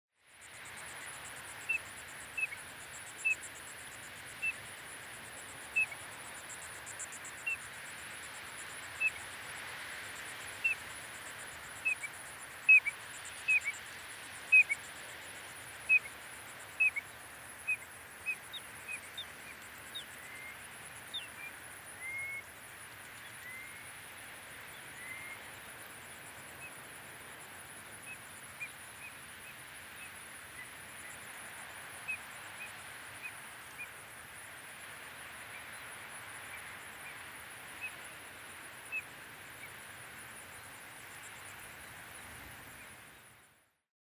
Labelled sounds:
Piping Plover (Charadrius melodus)
- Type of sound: call, flight call
- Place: Cape Hatteras (near Buxton), Dare County, North Carolina, United States
- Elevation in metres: 0
- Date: 2015-07-09 12:14
- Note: distant pair, partly in flight